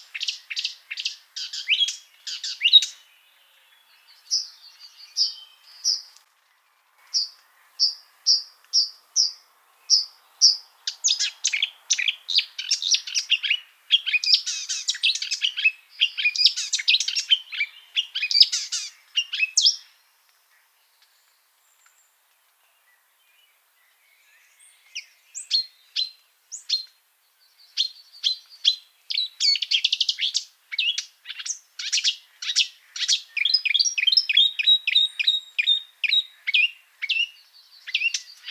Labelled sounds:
Marsh Warbler (Acrocephalus palustris)